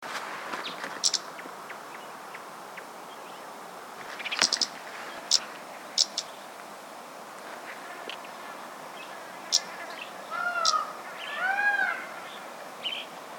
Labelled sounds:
White-backed Mousebird (Colius colius)
- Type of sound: call
- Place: Benfontijn Gamereserve, Lejweleputswa, Free State, South Africa
- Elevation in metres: 1200
- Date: 2013-01-31